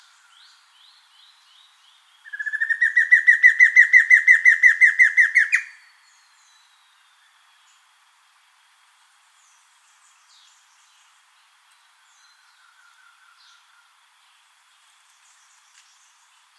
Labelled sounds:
Giant Antshrike (Batara cinerea)
- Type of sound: song
- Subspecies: cinerea
- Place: Parque Estadual Intervales, SP, Brazil
- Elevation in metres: 800
- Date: 2016-09-14 06:40